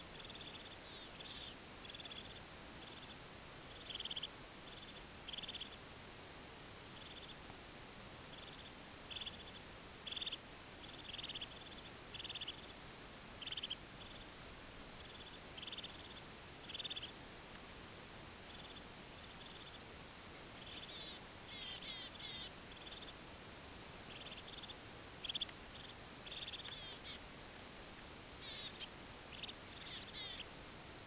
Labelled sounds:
Willow Tit (Poecile montanus)
- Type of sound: call